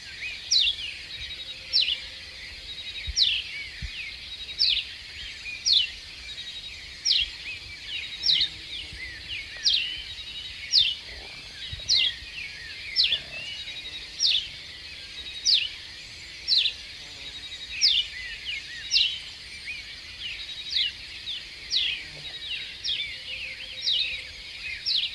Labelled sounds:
Chivi Vireo (Vireo chivi)
- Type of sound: song